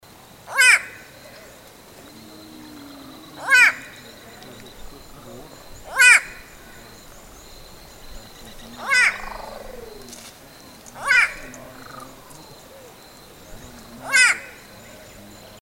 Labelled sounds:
White-bellied Go-away-bird (Crinifer leucogaster)
- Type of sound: call
- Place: East Shewa, Oromia, Ethiopia
- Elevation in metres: 1600
- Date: 2015-01-11 18:44